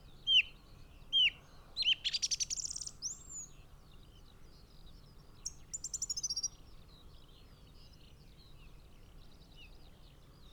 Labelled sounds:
Song Thrush (Turdus philomelos)
- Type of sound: song